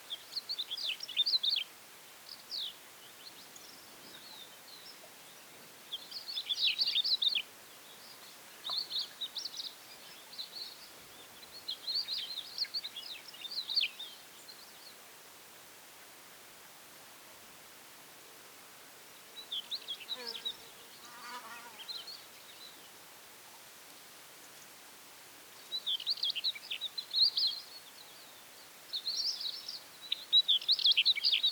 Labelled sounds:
Thekla's Lark (Galerida theklae)
- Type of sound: imitation, song, mimicry/imitation
- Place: Tanoeiro, Castro Marim, Faro, Portugal
- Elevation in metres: 80
- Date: 2020-02-05 10:59